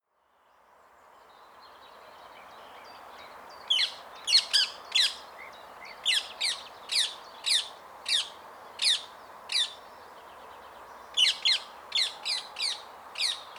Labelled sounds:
Rose-ringed Parakeet (Psittacula krameri)
- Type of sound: call, flight call
- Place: Coombe Country park, Coventry, Warwickshire, England, United Kingdom
- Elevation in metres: 80
- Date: 2021-05-18 16:59